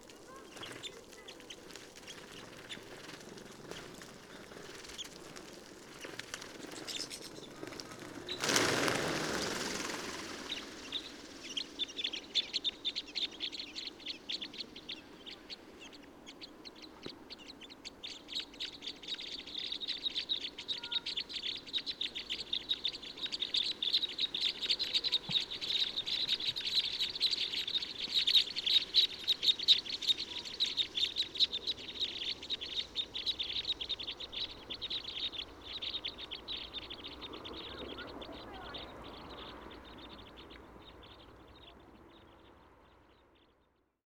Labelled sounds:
Red Crossbill (Loxia curvirostra)
- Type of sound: call